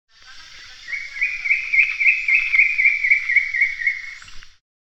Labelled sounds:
Cocoa Woodcreeper (Xiphorhynchus susurrans)
- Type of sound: song
- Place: Barro Colorado Island, Colon province, Panama
- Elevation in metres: 70
- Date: 2013-08-01